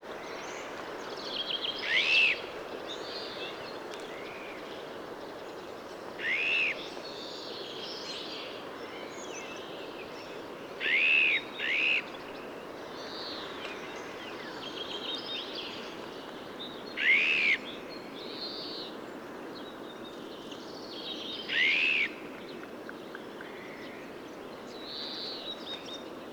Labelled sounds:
Iberian Magpie (Cyanopica cooki)
- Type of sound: call
- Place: Medina, Avila Province, Spain
- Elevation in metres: 750
- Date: 2013-03-28 09:44